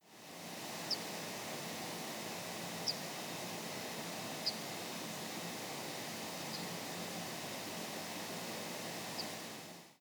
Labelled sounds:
Yellowhammer (Emberiza citrinella)
- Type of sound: nocturnal flight call
- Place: Cordes-sur-Ciel, Tarn, Occitanie, France
- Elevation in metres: 280
- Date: 2020-10-25 05:05
- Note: High-pass filtered (2500Hz, 6dB)